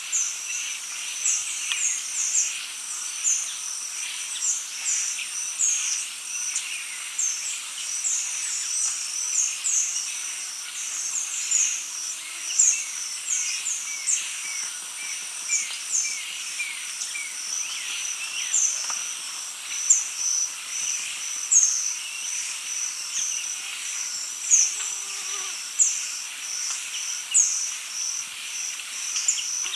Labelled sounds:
Speckled Spinetail (Cranioleuca gutturata)